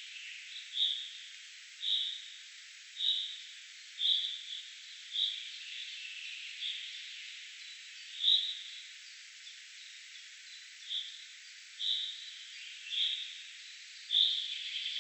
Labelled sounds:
Common Chaffinch (Fringilla coelebs)